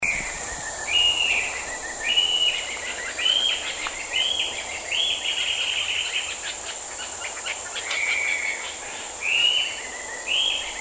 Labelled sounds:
White-breasted Mesite (Mesitornis variegatus)
- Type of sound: song
- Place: Ankarafantsika National Park, Mahajanga Province, Madagascar
- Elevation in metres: 110
- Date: 2013-12-03 09:30